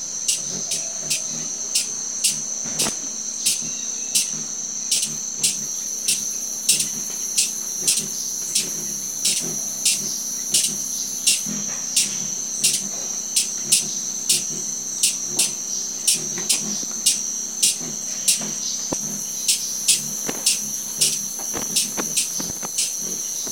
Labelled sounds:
Blue-fronted Lancebill (Doryfera johannae)
- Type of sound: call